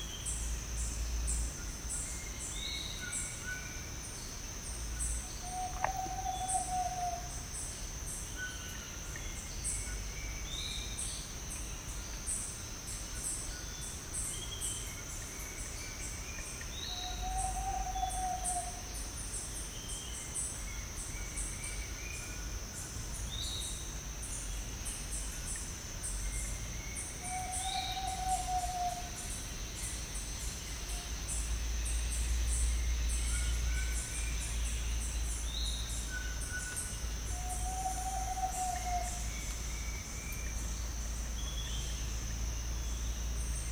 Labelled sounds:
Thrush-like Antpitta (Myrmothera campanisona)
- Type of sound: song